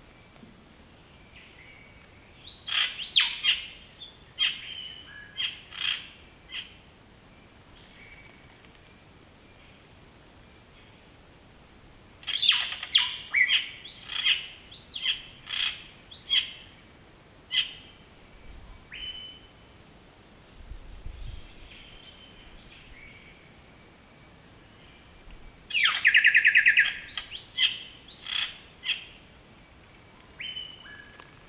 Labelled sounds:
Tooth-billed Bowerbird (Scenopoeetes dentirostris)
- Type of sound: song